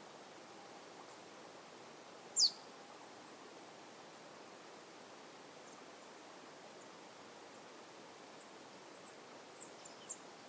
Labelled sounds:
Marsh Tit (Poecile palustris)